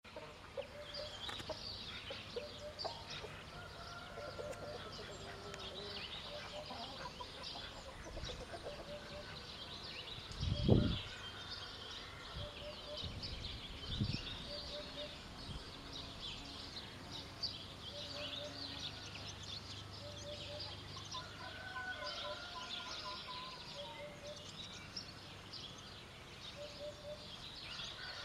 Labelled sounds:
Eurasian Hoopoe (Upupa epops)
- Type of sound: song
- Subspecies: epops
- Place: Toky, Pidvolochys'kyi district, Ternopil's'ka oblast, Ukraine
- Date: 2017-05-06 10:45